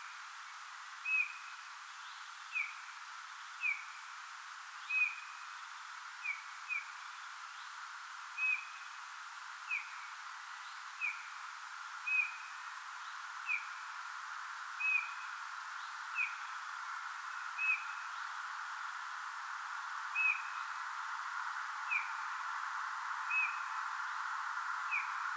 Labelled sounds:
Eurasian Bullfinch (Pyrrhula pyrrhula)